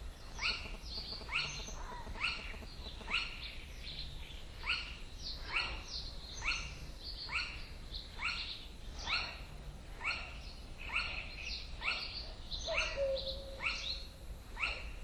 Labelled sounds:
Spotted Crake (Porzana porzana)
- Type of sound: song